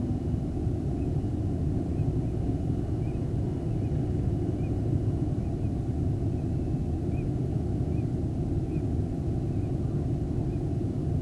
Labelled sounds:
Eurasian Teal (Anas crecca)
- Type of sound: flight call, nocturnal flight call
- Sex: male
- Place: Arrondissement de Carpentras (near Bédoin), Vaucluse, Provence-Alpes-Côte d'Azur, France
- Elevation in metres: 340
- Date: 2024-02-18 20:00
- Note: Minimum 3 birds